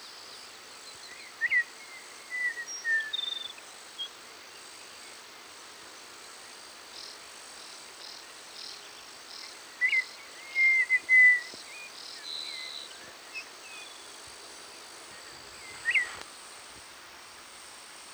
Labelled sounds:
Red-winged Tinamou (Rhynchotus rufescens)
- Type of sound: call, song
- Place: Parque Estadual de Vila Velha, Ponta Grossa, Paraná, Brazil
- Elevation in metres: 935
- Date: 2001-11-25 11:01
- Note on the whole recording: DCB 376-1a